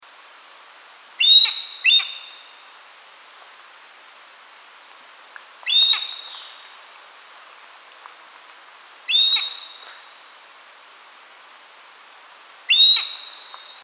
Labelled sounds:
Blyth's Hawk-Eagle (Nisaetus alboniger)
- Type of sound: flight call
- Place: Mount Kerinci, West Sumatra, Sumatra, Indonesia
- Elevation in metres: 2225
- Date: 2016-07-05 12:12
- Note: The bird was seen through the canopy and I am fairly sure but not 100% certain of the ID. Probably the same bird as XC409603